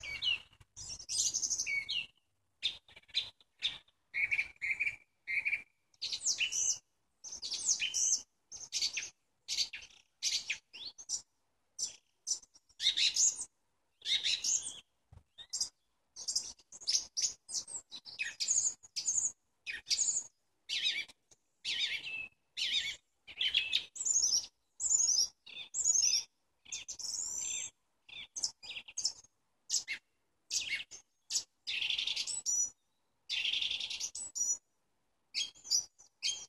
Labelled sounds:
Song Thrush (Turdus philomelos)
- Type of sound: song
- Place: Nitra, Nitra District, Nitra Region, Slovakia
- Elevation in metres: 200
- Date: 2015-04-11 21:07